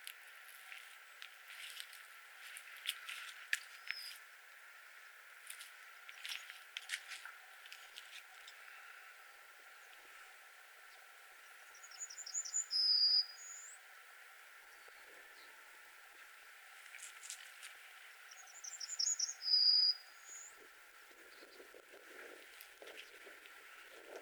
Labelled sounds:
Yellowhammer (Emberiza citrinella)
- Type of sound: song